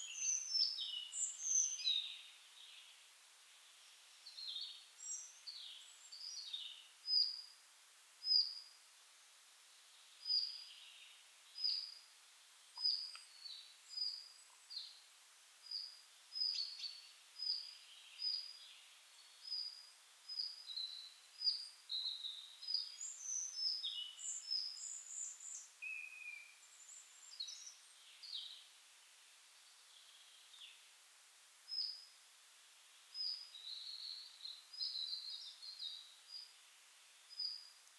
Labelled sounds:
Collared Flycatcher (Ficedula albicollis)